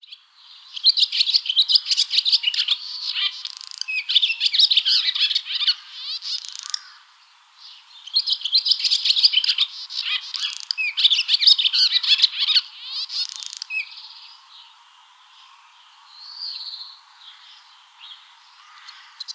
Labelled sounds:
Barn Swallow (Hirundo rustica)
- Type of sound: song
- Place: Lasserg, Rheinland-Pfalz, Germany
- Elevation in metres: 260
- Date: 2011-05-29
- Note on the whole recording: in a village with houses and gardens